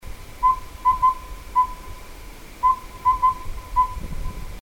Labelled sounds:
Collared Owlet (Taenioptynx brodiei)
- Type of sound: song
- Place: Pangot, Nainital, Uttarakhand, India
- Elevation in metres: 2000
- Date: 2012-11-02 04:30
- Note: very little owl hardly too seen and very sp. her owl face pattern on upper mantle